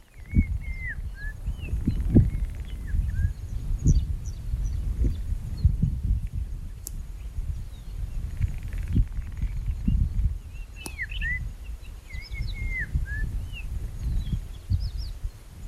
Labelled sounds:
Black-crowned Tchagra (Tchagra senegalus)
- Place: Bakoumba, Lekoko, Haut-Ogooue, Gabon
- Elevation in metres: 600
- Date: 2021-05-31 07:15
- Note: Active secondary forest